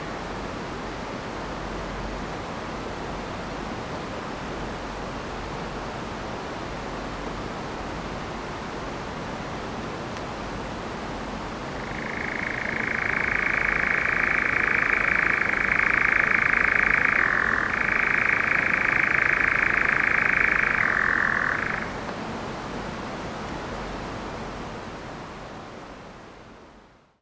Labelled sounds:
European Nightjar (Caprimulgus europaeus)
- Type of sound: song